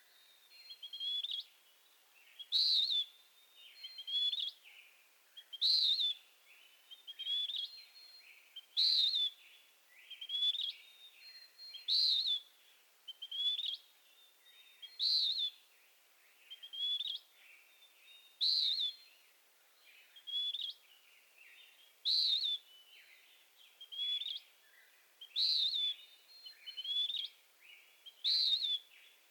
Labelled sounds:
Western Wood Pewee (Contopus sordidulus)
- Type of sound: dawn song